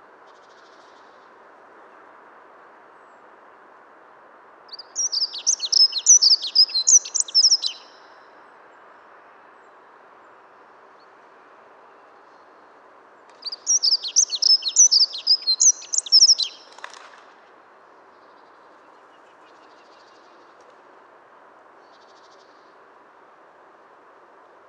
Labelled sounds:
Dunnock (Prunella modularis)
- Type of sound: song